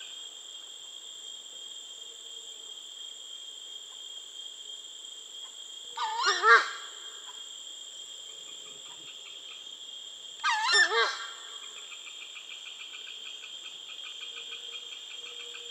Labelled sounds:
Southern Screamer (Chauna torquata)